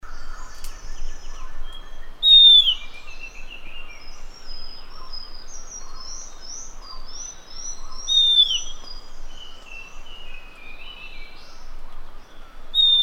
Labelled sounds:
Long-billed Wren-Babbler (Napothera malacoptila)
- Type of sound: call
- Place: Eaglenest Wildlife Sanctuary, Arunachal Pradesh, India
- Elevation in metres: 1300
- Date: 2011-04-19 10:30